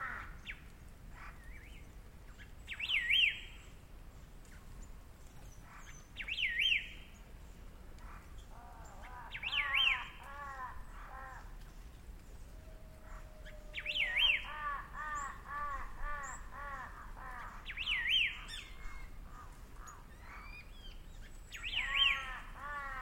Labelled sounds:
Variegated Laughingthrush (Trochalopteron variegatum)